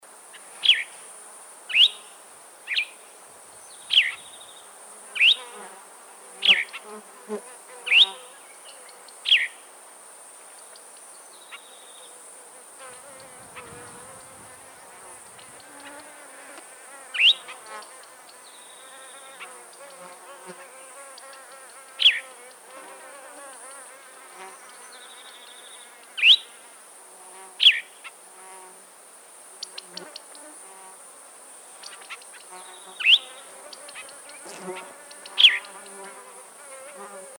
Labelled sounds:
Grey Vireo (Vireo vicinior)
- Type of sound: call, song
- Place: Los Manzanos, Sierra San Pedro Martir, Baja California, Mexico
- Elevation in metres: 1500
- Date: 2001-06-14 15:45